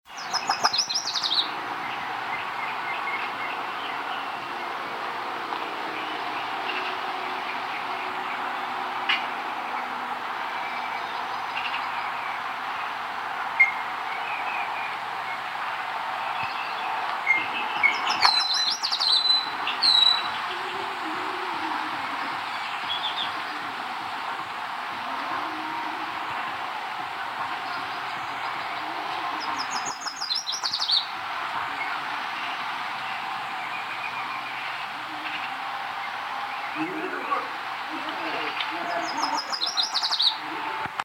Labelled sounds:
Mangrove Warbler (Setophaga petechia)
- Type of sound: song
- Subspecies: rufivertex
- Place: Chankanaab Botanical Garden, Cozumel, Quintana Roo, Mexico
- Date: 2010-03-06